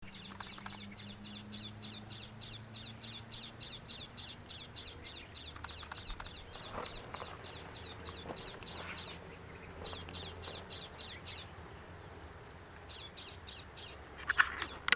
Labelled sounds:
Palestine Sunbird (Cinnyris osea)
- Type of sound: song
- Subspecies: osea
- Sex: male
- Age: adult
- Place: Tanomah, Aseer Province, Saudi Arabia
- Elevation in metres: 2200
- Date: 2020-07-29 07:30